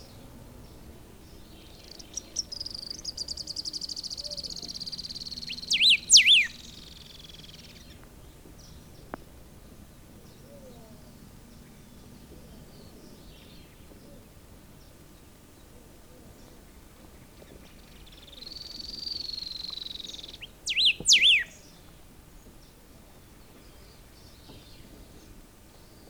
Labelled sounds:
Golden-billed Saltator (Saltator aurantiirostris)
- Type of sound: song